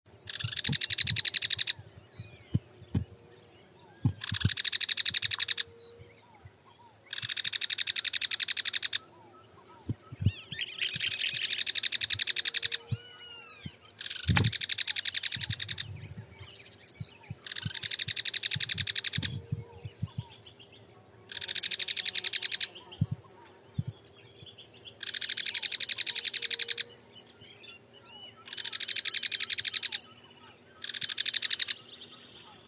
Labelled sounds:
Yellow-chinned Spinetail (Certhiaxis cinnamomeus)
- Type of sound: call
- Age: adult
- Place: Rio Araguaia, Santana do Araguaia, Pará, Brazil
- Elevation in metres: 170
- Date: 2022-05-27 06:30